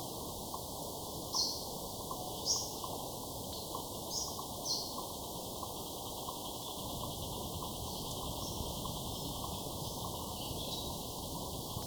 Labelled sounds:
White-tailed Crested Flycatcher (Elminia albonotata)
- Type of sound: call